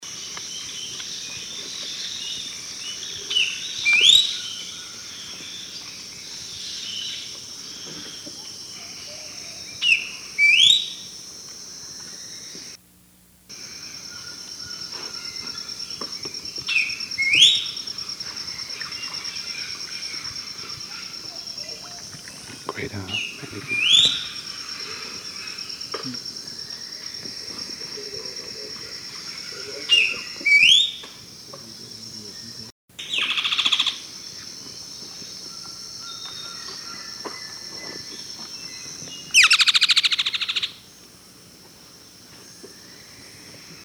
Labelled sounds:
Varzea Schiffornis (Schiffornis major)
- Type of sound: call
- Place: Sucumbíos: 'La Selva Jungle Lodge', n bank Río Napo, Ecuador
- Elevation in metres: 230
- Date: 1992-09-11 07:39